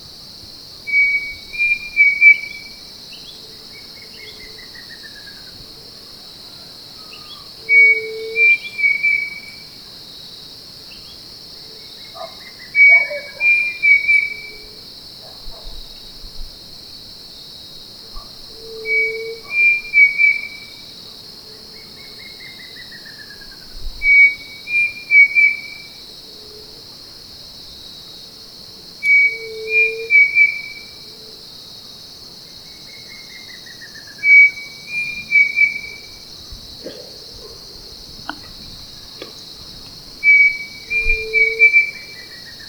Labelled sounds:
Pavonine Cuckoo (Dromococcyx pavoninus)
- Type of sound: song
- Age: adult
- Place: Goiânia, Goiás, Fazenda Lageado, Brazil
- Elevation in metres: 900
- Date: 2021-06-11 6:33